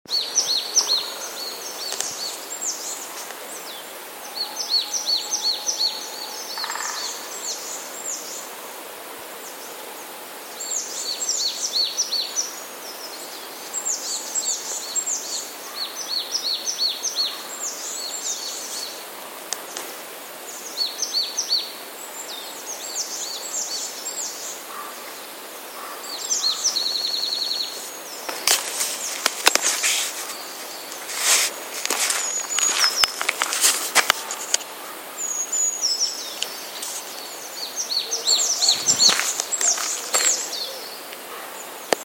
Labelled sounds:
Marsh Tit (Poecile palustris)
- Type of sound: call
- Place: Wolfshain, Germany
- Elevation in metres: 120
- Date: 2014-02-18 11:00
- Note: Im Mischwald gehört